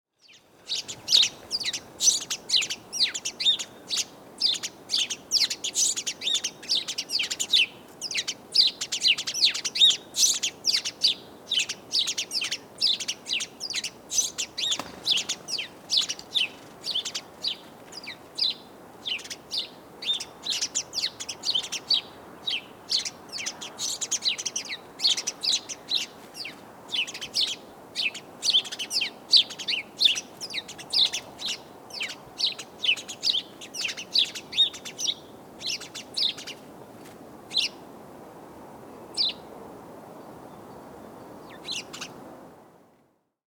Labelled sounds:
House Sparrow (Passer domesticus)
- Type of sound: call, song
- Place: Cordes-sur-Ciel, Tarn, Occitanie, France
- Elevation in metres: 280
- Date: 2022-04-01 19:10